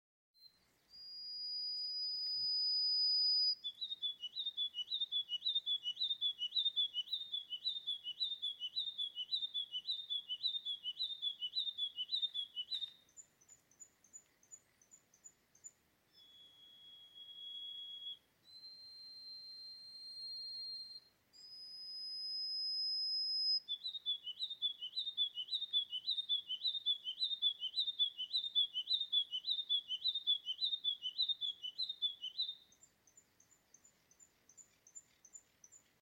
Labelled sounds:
Hume's Bush Warbler (Horornis brunnescens)
- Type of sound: song
- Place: Thimphu Bhutan, Bhutan
- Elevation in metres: 2300
- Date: 2020-04-24 04:00